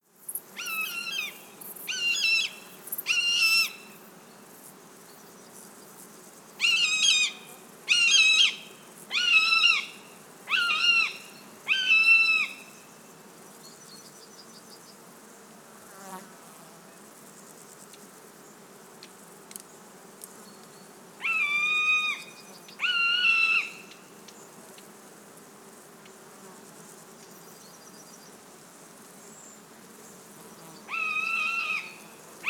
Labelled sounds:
Common Buzzard (Buteo buteo)
- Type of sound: call
- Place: Mélagues, Aveyron, Occitanie, France
- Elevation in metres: 900
- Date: 2020-07-19 12:10
- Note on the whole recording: Same bird as XC579720, XC579874, XC579877, XC579895, XC579930 and XC579931